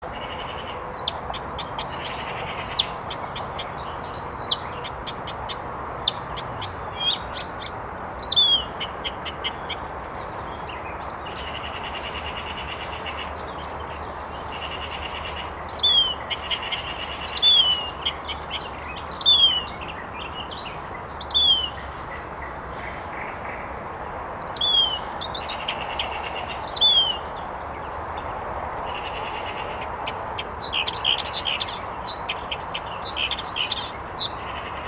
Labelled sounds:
Blyth's Reed Warbler (Acrocephalus dumetorum)
- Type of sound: song
- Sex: male
- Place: Cheboksary, gorod Cheboksary, Республика Чувашская - Чувашия, Russian Federation
- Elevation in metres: 190
- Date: 2014-05-25 12:00